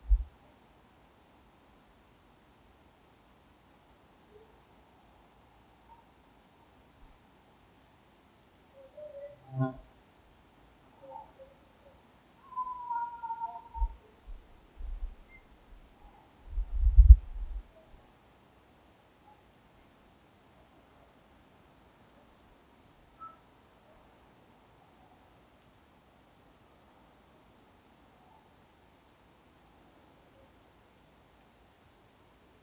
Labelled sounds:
Hazel Grouse (Tetrastes bonasia)
- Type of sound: song
- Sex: male
- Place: Norrtälje Municipality, Stockholms län, Sweden
- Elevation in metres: 20
- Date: 2021-09-26 16:00
- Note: Two males that fought against each other on the floor when they where found. Got scarred away and began singing instead